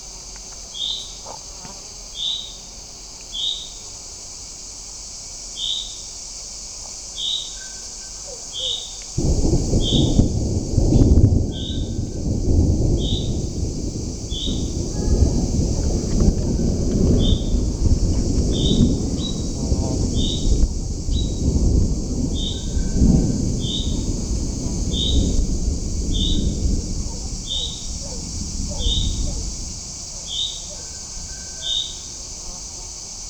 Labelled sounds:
Common Chaffinch (Fringilla coelebs)
- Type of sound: call